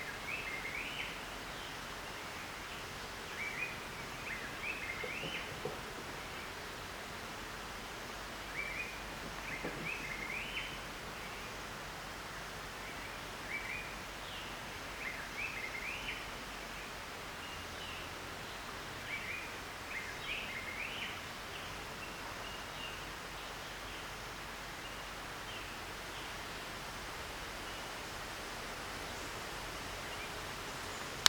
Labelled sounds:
Yellow-browed Bulbul (Acritillas indica)
- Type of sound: song